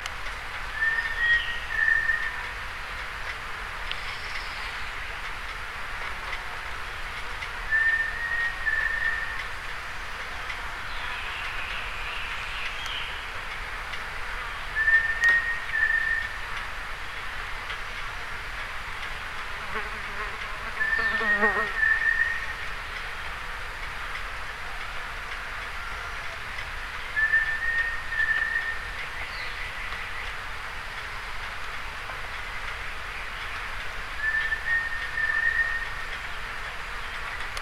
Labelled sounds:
Pheasant Cuckoo (Dromococcyx phasianellus)
- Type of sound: song
- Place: Canyon del Sumidero, Chiapas, Mexico
- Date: 2003-04-15 10:15
- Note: ID certainty 100%. (Archiv. tape 167 side B track 21 seq. A)